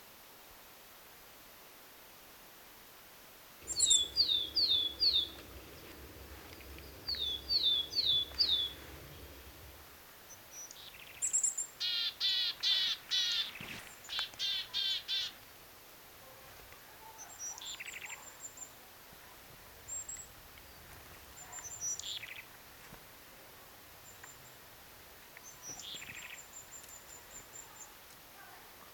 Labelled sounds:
Willow Tit (Poecile montanus)
- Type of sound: alarm call, call
- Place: Parc naturel régional du Vercors (near Lans-en-Vercors), Isere, Auvergne-Rhône-Alpes, France
- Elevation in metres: 1600
- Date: 2022-03-27 15:00